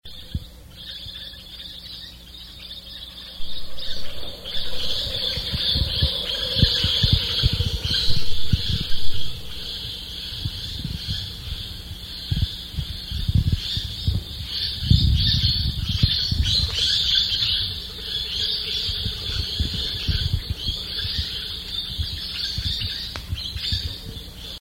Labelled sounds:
Rusty-faced Parrot (Hapalopsittaca amazonina)
- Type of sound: song
- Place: Soata (Reserva de Aves para Amazilia castaneiventris y Macroagelaius), Colombia
- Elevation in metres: 2500
- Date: 2005-12-20 08:00